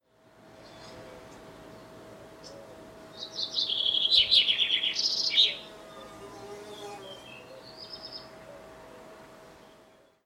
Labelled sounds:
Common Chaffinch (Fringilla coelebs)
- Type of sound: song
- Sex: male
- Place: Fontvieille, Bouches-du-Rhône, Provence-Alpes-Côte d'Azur, France
- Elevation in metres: 20
- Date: 2020-05-16 07:00